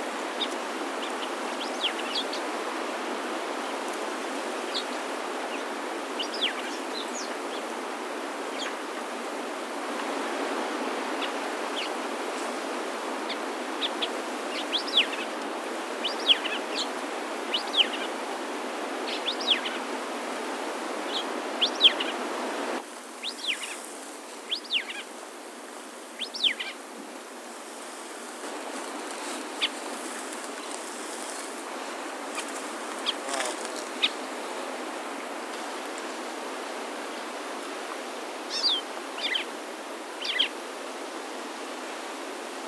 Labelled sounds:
Hawaii Elepaio (Chasiempis sandwichensis)